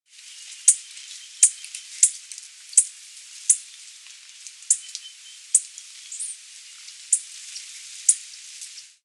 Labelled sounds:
Santa Marta Brushfinch (Atlapetes melanocephalus)
- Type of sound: call
- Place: Santa Marta Lorenzo road, Magdalena, Colombia
- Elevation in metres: 500
- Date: 1994-01-03 10:00
- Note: ID certainty 100%. (Archiv. tape 24 side A track 47 seq. A)